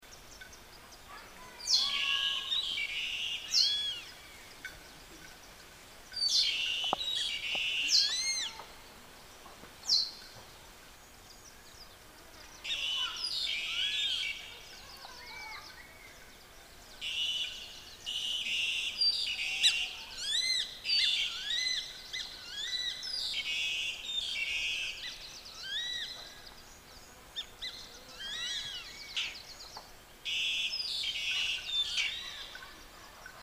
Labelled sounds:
Black-collared Starling (Gracupica nigricollis)
- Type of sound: call
- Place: Sorng Rokavorn Community Forest, Oddar Meanchey Province, Cambodia
- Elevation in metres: 60
- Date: 2010-11-27 12:00